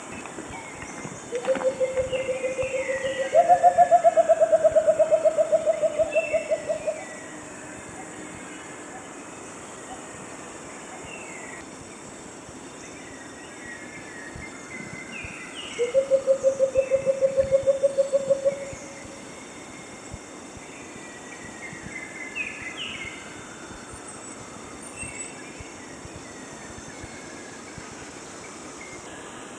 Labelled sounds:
Philippine Coucal (Centropus viridis)
- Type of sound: call, duet, song
- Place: Pagbilao Zigzag Road (near Pagbilao), Quezon, Calabarzon, Philippines
- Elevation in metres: 170
- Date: 1985-04-16 09:40